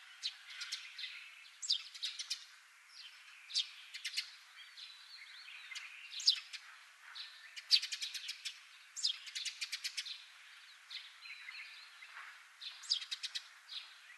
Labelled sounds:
Eurasian Tree Sparrow (Passer montanus)